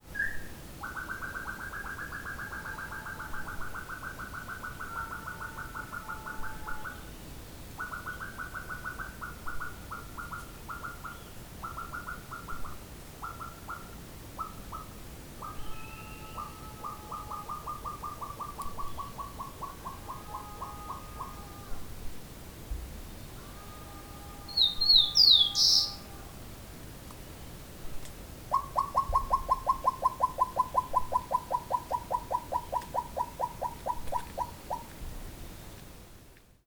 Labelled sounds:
Moustached Turca (Pteroptochos megapodius)
- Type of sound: song
- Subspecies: megapodius
- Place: PN La Campana, Chile
- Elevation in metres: 500
- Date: 2018-09-30 11:30